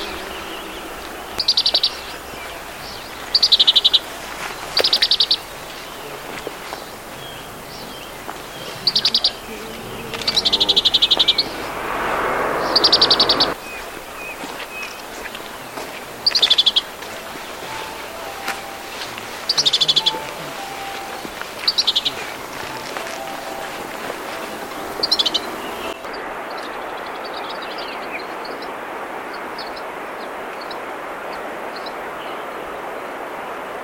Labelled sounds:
Black-headed Greenfinch (Chloris ambigua)
- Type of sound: call, song
- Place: Lulang, Xizang, China
- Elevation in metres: 2900
- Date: 2014-07-15 16:30